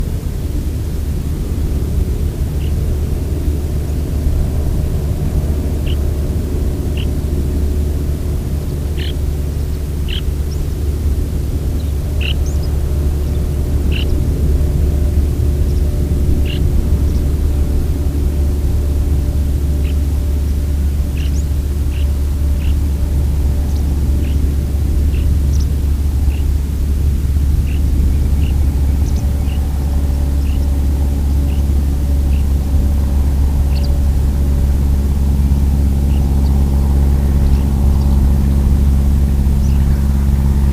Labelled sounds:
Pectoral Sandpiper (Calidris melanotos)
- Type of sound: flight call
- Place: Ireland (near Tacumshane), Wexford, County Wexford, Ireland
- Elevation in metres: 0
- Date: 2021-09-14 09:00